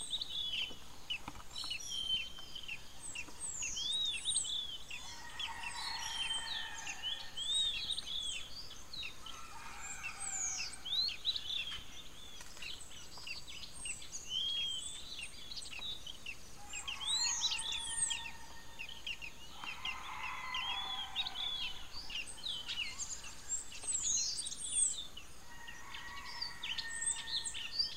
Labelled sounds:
Stolid Flycatcher (Myiarchus stolidus)
- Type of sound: song